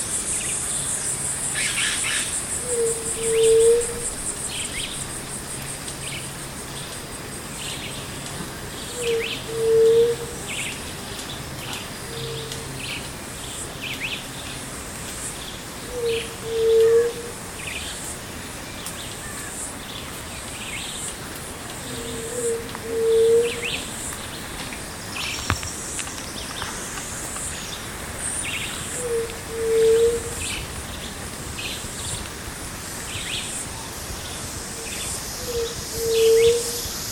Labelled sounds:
White-tipped Dove (Leptotila verreauxi)
- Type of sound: song